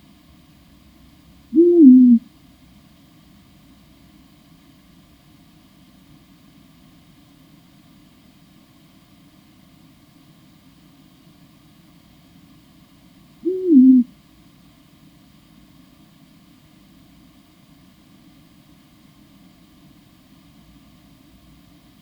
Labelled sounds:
Eurasian Eagle-Owl (Bubo bubo)
- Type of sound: song